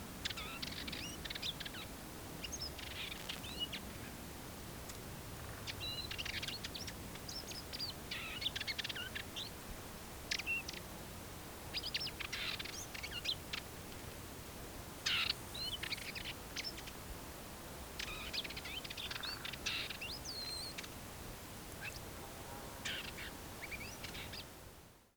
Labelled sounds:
Dartford Warbler (Curruca undata)
- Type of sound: song